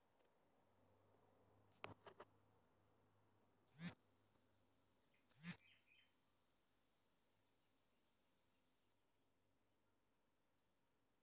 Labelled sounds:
Common Myna (Acridotheres tristis)
- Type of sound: song